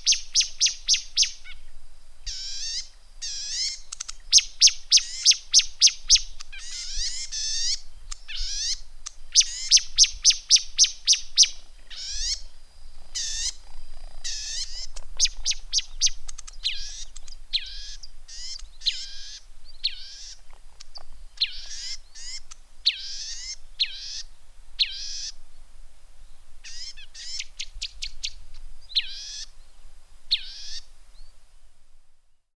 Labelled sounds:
Lazy Cisticola (Cisticola aberrans)